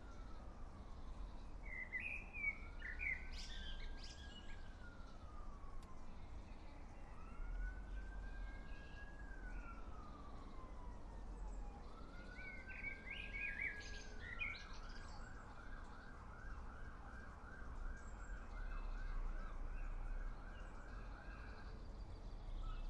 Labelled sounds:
Common Blackbird (Turdus merula)
- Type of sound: song